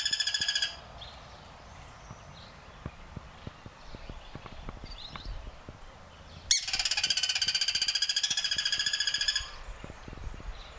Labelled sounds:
Crested Barbet (Trachyphonus vaillantii)
- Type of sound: call